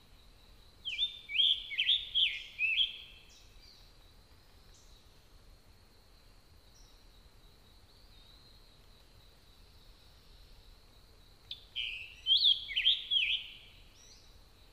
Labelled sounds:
Scarlet Tanager (Piranga olivacea)